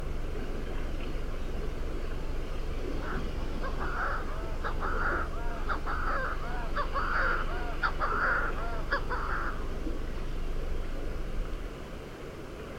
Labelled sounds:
Manx Shearwater (Puffinus puffinus)
- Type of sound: flight call, song
- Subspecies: puffinus
- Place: Derrynafinnia, County Cork, Ireland
- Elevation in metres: 10
- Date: 2021-05-01 00:00